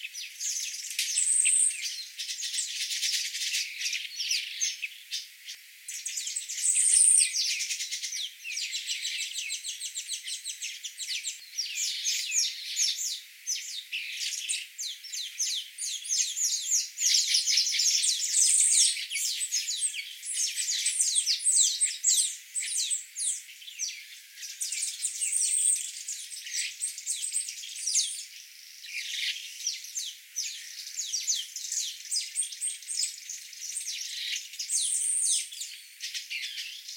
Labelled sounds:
Sakalava Weaver (Ploceus sakalava)
- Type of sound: call
- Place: Antsalova, Mahajanga, Madagascar
- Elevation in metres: 90
- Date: 2015-11-17 17:00